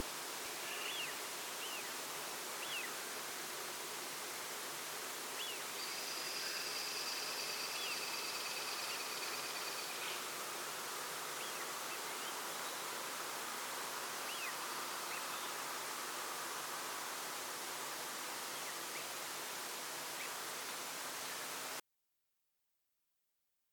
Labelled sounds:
Eurasian Wigeon (Mareca penelope)
- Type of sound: nocturnal flight call
- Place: Solsonès (near Solsona), Lleida, Catalunya, Spain
- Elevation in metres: 700
- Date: 2022-03-09 05:00
- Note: Recorded using Song meter mini set up for NOCMIG night recording. Suburban habitat with groves and some fields